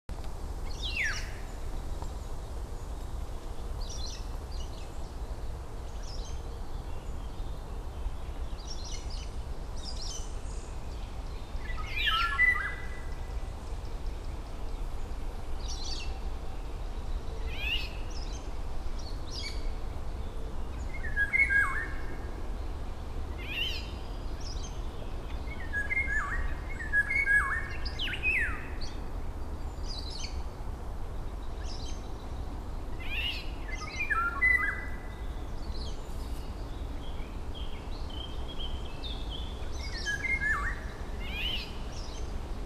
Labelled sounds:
Eurasian Golden Oriole (Oriolus oriolus)
- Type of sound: call, song
- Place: Dahme-Spreewald (near Heidesee), Brandenburg, Germany
- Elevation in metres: 40
- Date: 2013-07-13 07:05